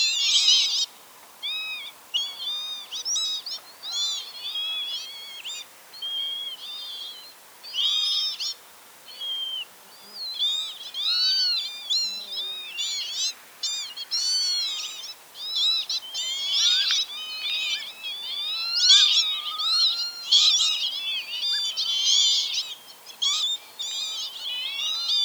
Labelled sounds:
Northern Lapwing (Vanellus vanellus)